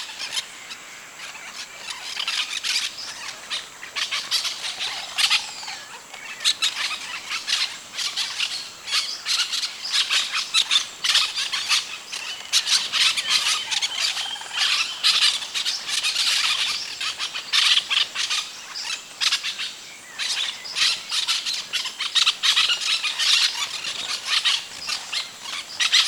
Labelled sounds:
Brown-throated Parakeet (Eupsittula pertinax)
- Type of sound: song